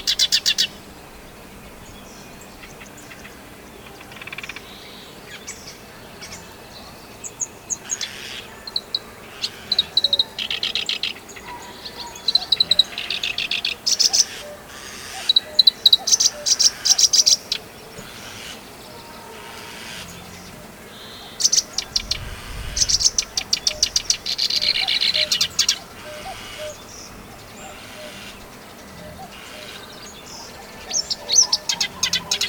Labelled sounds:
Black-browed Reed Warbler (Acrocephalus bistrigiceps)
- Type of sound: song